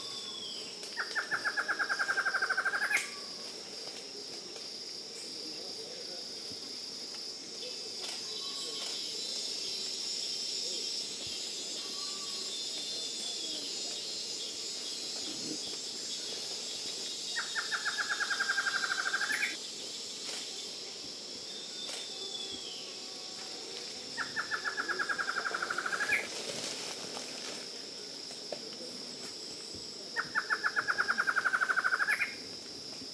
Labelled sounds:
Acre Antshrike (Thamnophilus divisorius)
- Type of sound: song